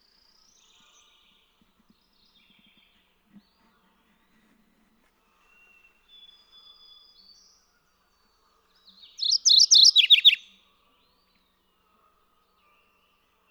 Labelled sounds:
Mourning Warbler (Geothlypis philadelphia)
- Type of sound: song